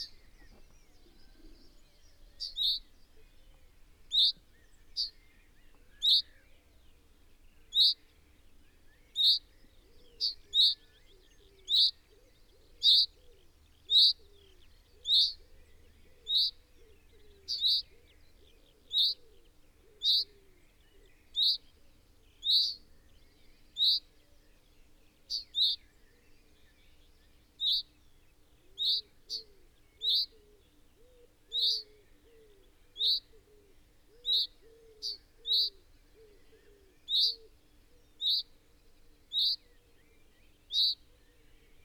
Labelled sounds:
Common Chaffinch (Fringilla coelebs)
- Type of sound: call
- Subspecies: coelebs
- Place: Ryedale District (near Weaverthorpe), North Yorkshire, England, United Kingdom
- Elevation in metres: 110
- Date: 2021-05-16 05:20